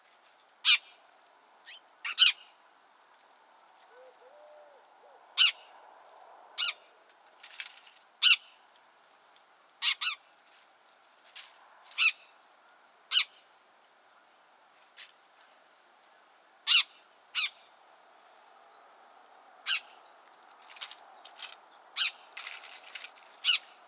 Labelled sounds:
House Sparrow (Passer domesticus)
- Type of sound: call
- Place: Lafayette, Boulder, Colorado, United States
- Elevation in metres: 1600
- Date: 2017-11-20 06:58
- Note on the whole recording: (Note: Bird unseen, because it was in a shrub, and I didn't bother to coax it out. But there were House Sparrows all about, and I think the ID can be considered a near certainty.)